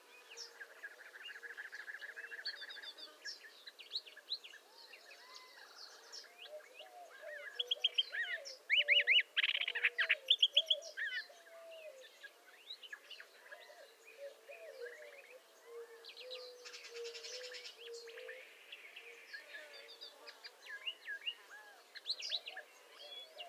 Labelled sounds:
Curve-billed Thrasher (Toxostoma curvirostre)